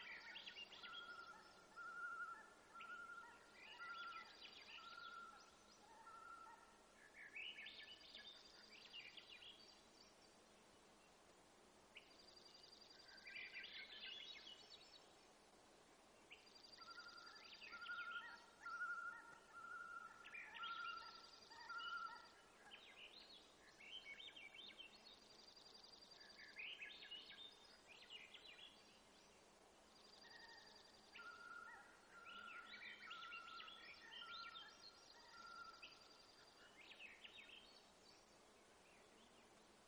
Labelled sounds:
Common Loon (Gavia immer)
- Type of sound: call